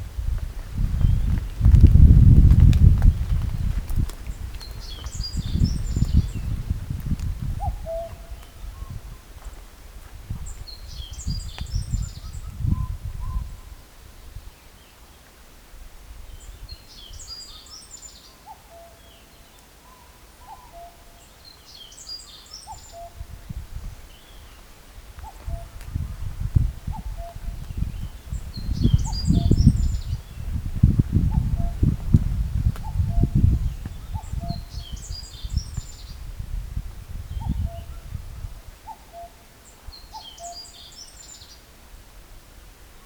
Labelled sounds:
Black-faced Bunting (Emberiza spodocephala)